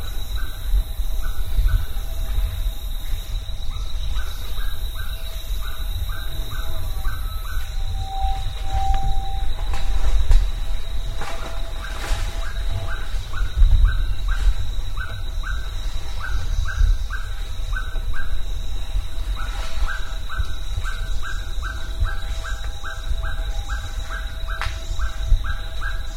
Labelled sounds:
Blackish Tapaculo (Scytalopus latrans)
- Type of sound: song